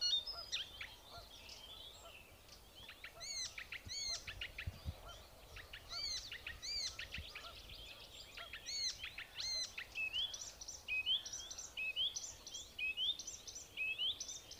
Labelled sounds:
Icterine Warbler (Hippolais icterina)
- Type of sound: song